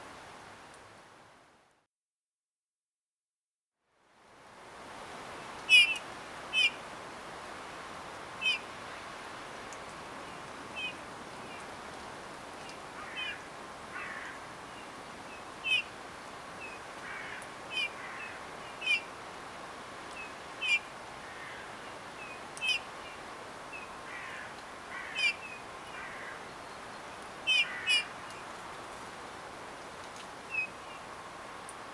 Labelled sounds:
Eurasian Bullfinch (Pyrrhula pyrrhula)
- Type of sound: call